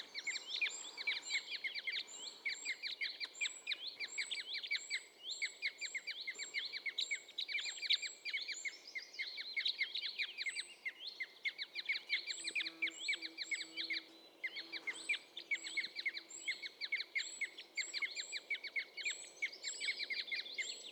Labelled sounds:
Red Crossbill (Loxia curvirostra)